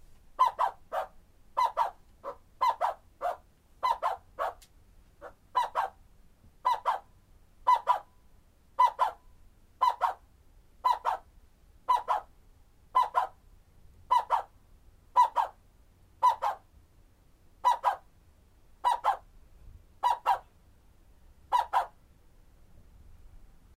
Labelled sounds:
Oriental Cuckoo (Cuculus optatus)
- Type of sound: song